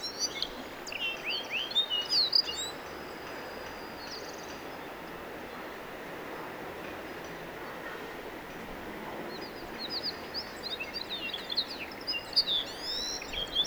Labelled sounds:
Atlantic Canary (Serinus canaria)
- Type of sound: song